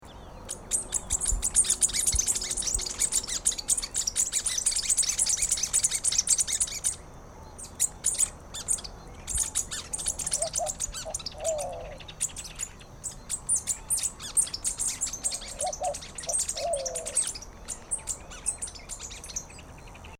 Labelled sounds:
Stripe-headed Sparrow (Peucaea ruficauda)
- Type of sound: song
- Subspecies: lawrencii
- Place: Mx Oaxaca La venta, Mexico
- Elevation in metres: 30
- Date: 2007-06-29